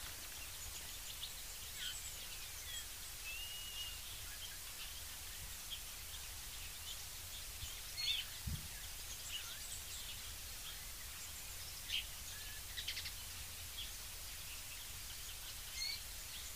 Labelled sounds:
Common Linnet (Linaria cannabina)